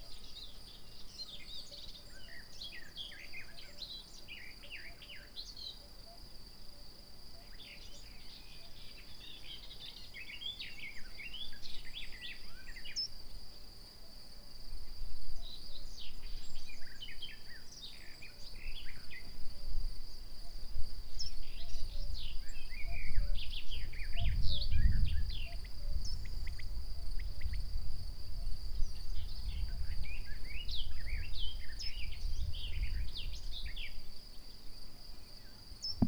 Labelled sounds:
Garden Warbler (Sylvia borin)
- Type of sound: song